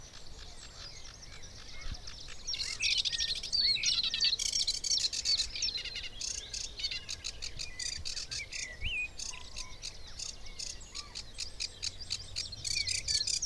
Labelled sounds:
Sedge Warbler (Acrocephalus schoenobaenus)
- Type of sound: song
- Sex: male
- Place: Condé-sur-l'Escaut, Nord, Hauts-de-France, France
- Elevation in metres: 10
- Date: 2020-04-13 07:00
- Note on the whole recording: Area with high density of Acrocephalus schoenobaenus. Bird singing roughly at 5m. Unedited recording. EM184 + H5